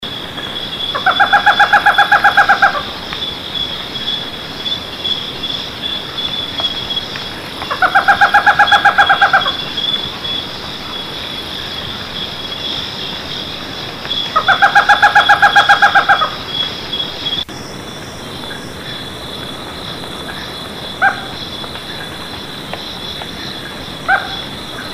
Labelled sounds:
Flores Scops Owl (Otus alfredi)
- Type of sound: call
- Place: Danau Rana Mese, Flores, Indonesia
- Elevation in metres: 1200
- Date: 1998-09-27 22:00